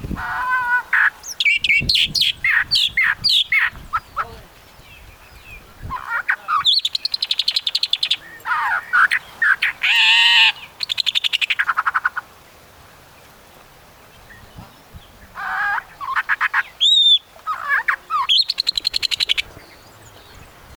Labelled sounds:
Long-tailed Mockingbird (Mimus longicaudatus)
- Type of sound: song